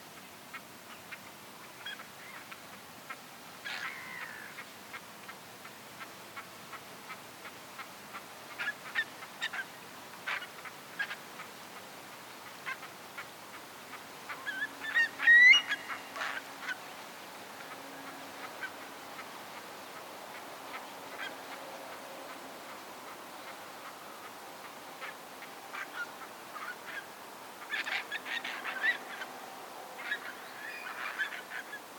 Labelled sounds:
Eurasian Curlew (Numenius arquata)
- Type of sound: call